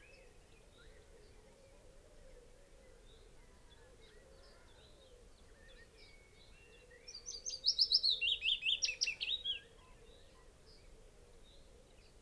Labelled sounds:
Willow Warbler (Phylloscopus trochilus)
- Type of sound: song